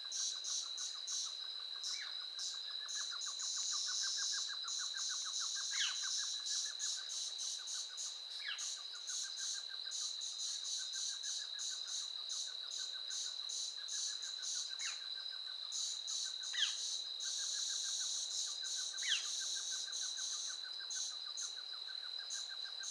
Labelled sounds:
Elf Owl (Micrathene whitneyi)